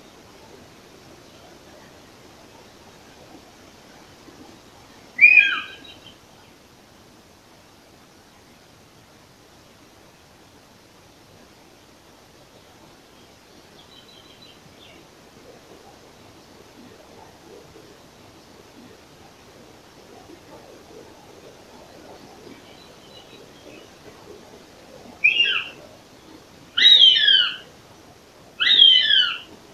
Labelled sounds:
Northern Goshawk (Accipiter gentilis)
- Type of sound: begging call